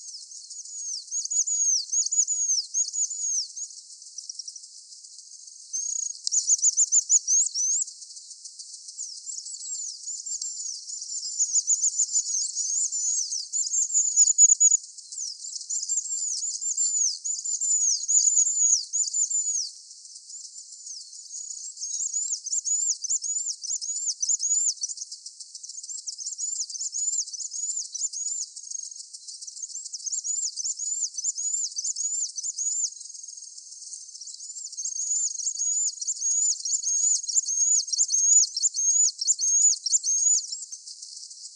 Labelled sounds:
Indochinese Bush Lark (Mirafra erythrocephala)
- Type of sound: song